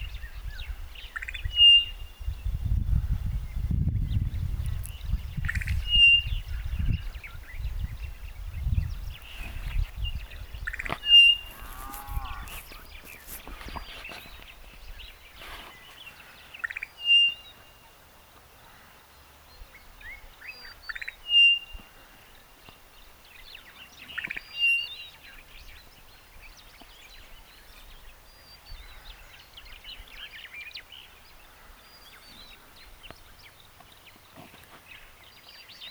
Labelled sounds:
Bokmakierie (Telophorus zeylonus)
- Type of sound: call